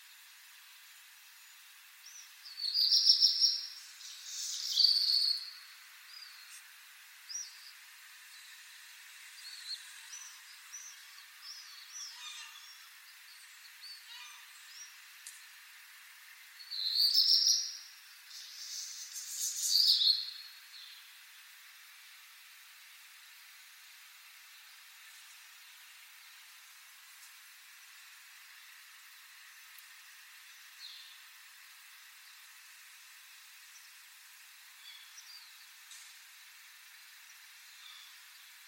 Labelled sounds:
Black Redstart (Phoenicurus ochruros)
- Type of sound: song